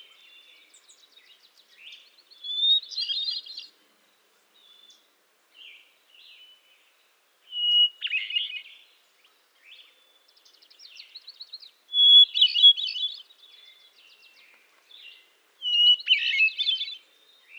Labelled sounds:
Hermit Thrush (Catharus guttatus)
- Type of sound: song